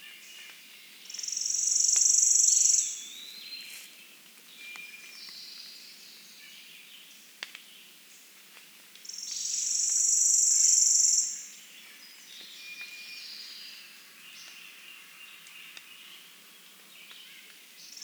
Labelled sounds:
Worm-eating Warbler (Helmitheros vermivorum)
- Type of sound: song